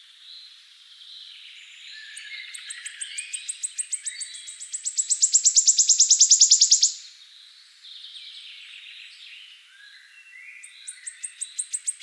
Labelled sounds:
Wood Warbler (Phylloscopus sibilatrix)
- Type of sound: song